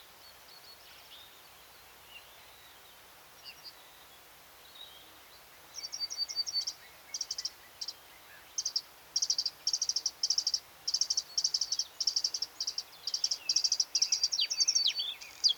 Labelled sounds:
Bluethroat (Luscinia svecica)
- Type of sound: song